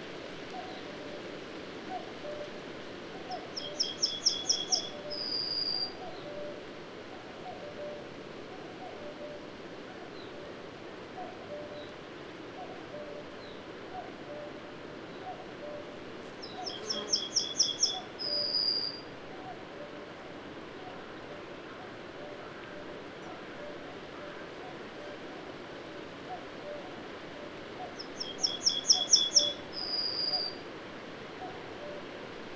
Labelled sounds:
Ortolan Bunting (Emberiza hortulana)
- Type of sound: song
- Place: near Akku, Kazakhstan
- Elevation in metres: 170
- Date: 2011-05-12 14:41